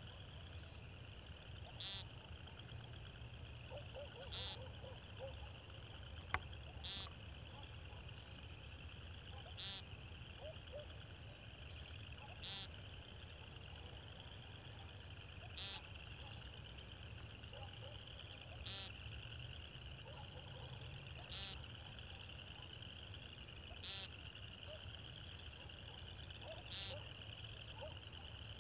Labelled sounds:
American Woodcock (Scolopax minor)
- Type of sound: call